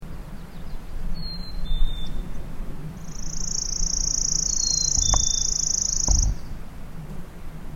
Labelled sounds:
Chipping Sparrow (Spizella passerina)
- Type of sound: song
- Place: Yale-Meyers Forest, Union, Tolland County, Connecticut, United States
- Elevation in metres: 240
- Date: 2014-05-02 12:00
- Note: Hemlock-birch forest at eye-level, five meters distant